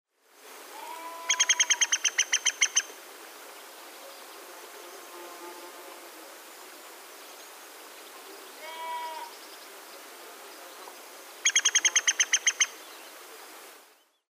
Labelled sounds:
Iberian Green Woodpecker (Picus sharpei)
- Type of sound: call
- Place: Nocito, Nueno, Spain
- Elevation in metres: 975
- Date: 2012-07-19 8:00